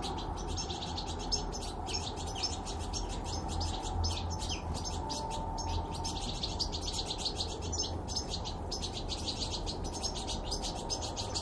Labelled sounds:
European Goldfinch (Carduelis carduelis)